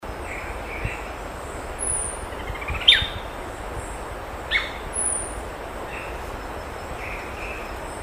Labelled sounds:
Greyish Mourner (Rhytipterna simplex)
- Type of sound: call
- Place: Reserva Ecológica de Guapiaçu, RJ, Brazil
- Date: 2007-08-18 08:15